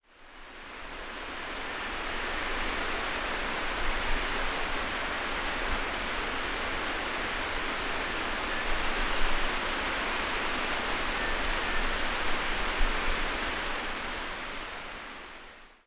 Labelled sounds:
Purplish-mantled Tanager (Iridosornis porphyrocephalus)
- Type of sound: song
- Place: Las Tangaras, Colombia
- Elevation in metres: 1900